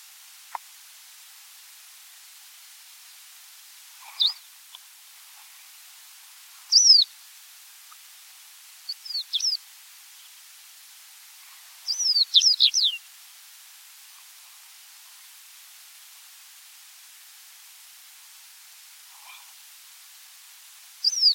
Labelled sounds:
Hume's Short-toed Lark (Calandrella acutirostris)
- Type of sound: call